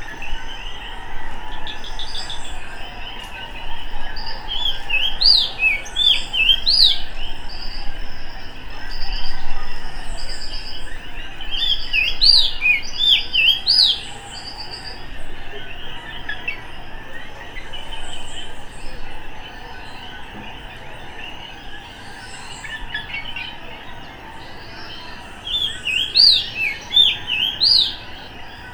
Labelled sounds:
Puerto Rican Oriole (Icterus portoricensis)
- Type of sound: song